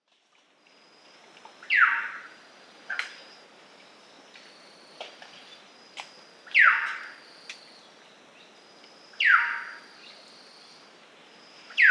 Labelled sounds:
Black-hooded Oriole (Oriolus xanthornus)
- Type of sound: call
- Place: Bardia National Park, Bheri, Mid-Western Region, Nepal
- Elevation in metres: 180
- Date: 2012-12-04 14:30